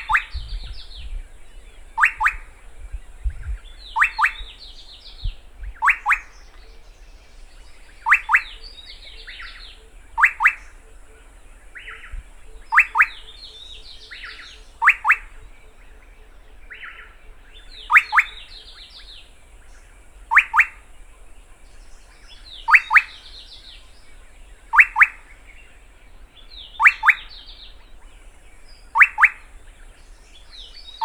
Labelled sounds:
Yellow-breasted Boubou (Laniarius atroflavus)
- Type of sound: song